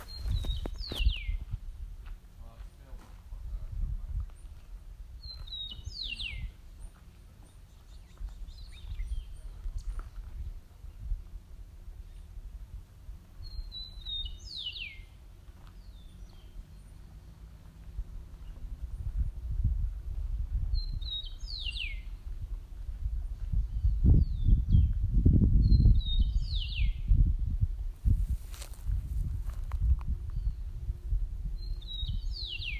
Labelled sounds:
Eastern Meadowlark (Sturnella magna)
- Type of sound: song
- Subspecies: alticola
- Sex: male
- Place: La Ensenada, Costa Rica
- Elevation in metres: 10
- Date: 2017-10-18 12:00